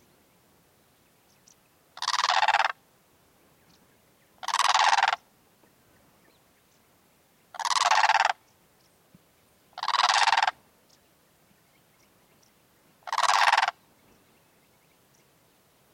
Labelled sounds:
Blue Crane (Grus paradisea)
- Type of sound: call